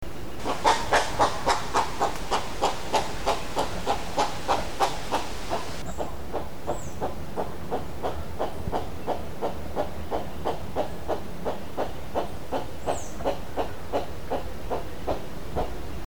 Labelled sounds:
Rusty-margined Guan (Penelope superciliaris)
- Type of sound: call
- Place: Parque Ecológico Colônia Mineira, Apucarana - PR, Brazil
- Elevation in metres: 550
- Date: 2010-04-07 9:24